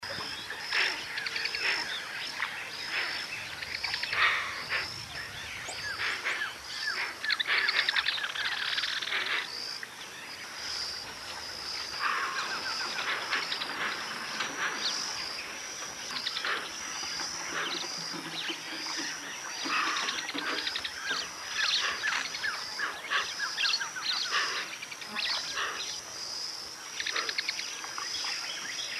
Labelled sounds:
Yellow-chinned Spinetail (Certhiaxis cinnamomeus)
- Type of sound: call, duet
- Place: Barreira do Campo, Rio Araguaia, Santana do Araguaia, Pará, Brazil
- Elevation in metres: 160
- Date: 2004-04-28 6:50
- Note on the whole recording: DCB 470-13